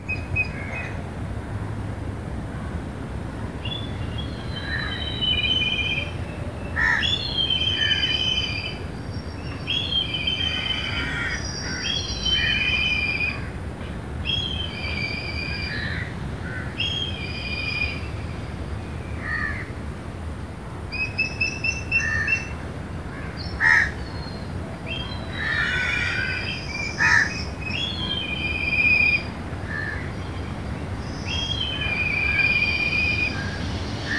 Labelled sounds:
Black Kite (Milvus migrans)
- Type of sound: call
- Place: Indian Institute of Technology Bombay, Mumbai Suburban, Maharashtra, India
- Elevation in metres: 50
- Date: 2020-07-26 13:00
- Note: Standard noise reduction and amplification done. Crows can also be heard